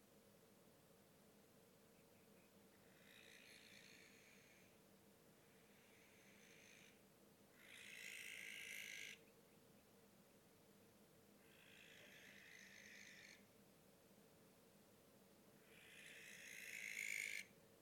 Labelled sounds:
Western Barn Owl (Tyto alba)
- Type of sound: song